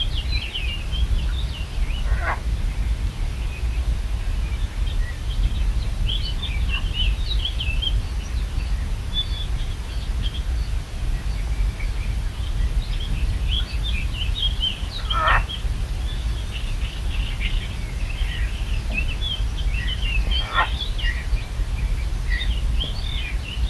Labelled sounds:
Glossy Ibis (Plegadis falcinellus)
- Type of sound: call
- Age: adult
- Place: Brodski Stupnik, Općina Brodski Stupnik, Brodsko-posavska županija, Croatia
- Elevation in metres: 80
- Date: 2022-05-27 09:00
- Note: calls from a foraging group of nine birds